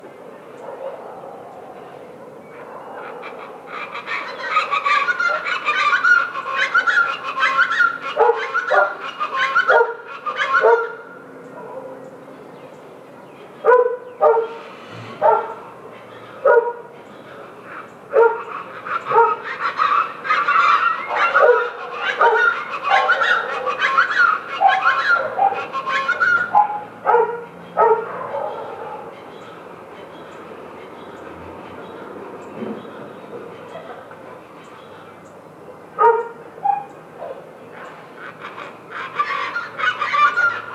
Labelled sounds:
Plain Chachalaca (Ortalis vetula)
- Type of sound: song
- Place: Xalapa Enríquez, Xalapa, Veracruz, Mexico
- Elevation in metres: 1400
- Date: 2016-03-17 07:00
- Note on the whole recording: Two birds perched exposed in a tree. Periurban area. Code: HAYA052807Ortalisvetualchrous